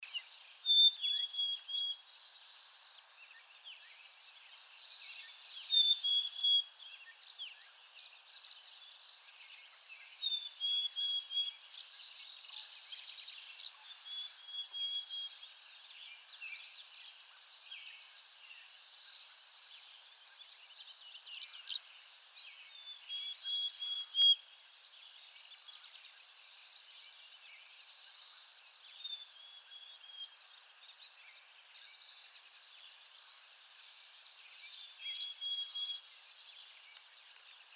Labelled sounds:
Mountain Chickadee (Poecile gambeli)
- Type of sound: song
- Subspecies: inyoensis
- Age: adult
- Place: Lower Penstemon CG, South Hills, Idaho, United States
- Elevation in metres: 2000
- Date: 2018-06-14 05:11
- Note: interval altered at 0:14